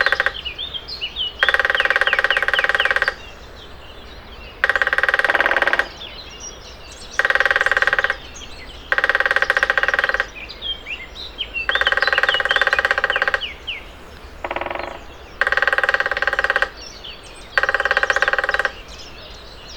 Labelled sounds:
Lesser Spotted Woodpecker (Dryobates minor)
- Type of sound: drumming